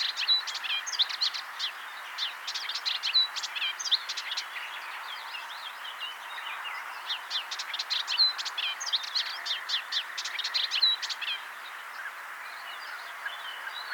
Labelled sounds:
Melodious Warbler (Hippolais polyglotta)
- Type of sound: song